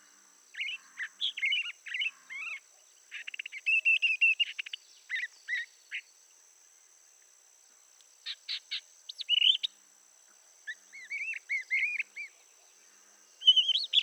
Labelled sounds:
Crissal Thrasher (Toxostoma crissale)